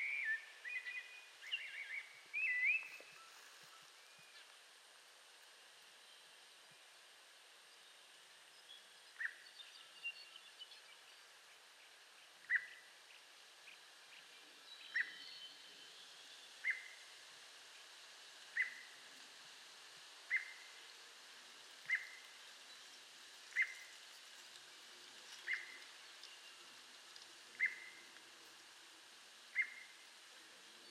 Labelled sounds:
White-throated Thrush (Turdus assimilis)